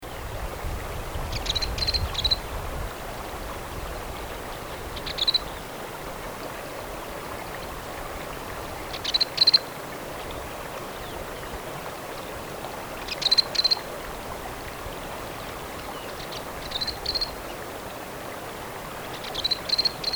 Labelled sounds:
Patagonian Forest Earthcreeper (Upucerthia saturatior)
- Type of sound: call
- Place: Lonquimay (near Longuimay), Malleco, IX Región, Chile
- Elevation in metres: 900
- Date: 2015-10-24 09:00